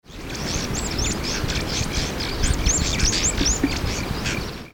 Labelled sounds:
Viridian Metaltail (Metallura williami)
- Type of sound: chase calls
- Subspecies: primolina
- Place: Napo: 1.5 km N Laguna Aucacocha, Cordillera de los Llanganates, Ecuador
- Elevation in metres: 3700
- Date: 1992-05-08